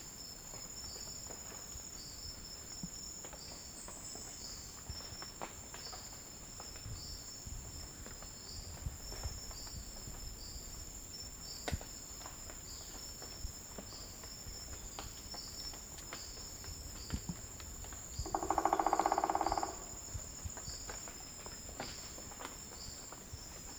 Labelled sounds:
Lineated Woodpecker (Dryocopus lineatus)
- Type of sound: drumming